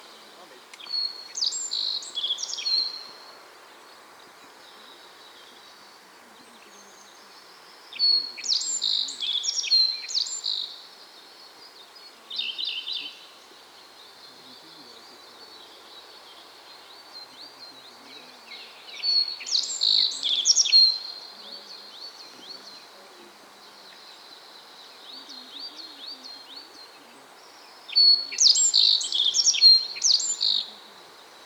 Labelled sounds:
Black-faced Bunting (Emberiza spodocephala)
- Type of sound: song
- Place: Bol'shaya Rechka, Irkutsky District, Irkutskaya oblast', Russian Federation
- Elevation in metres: 460
- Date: 2019-06-18 11:00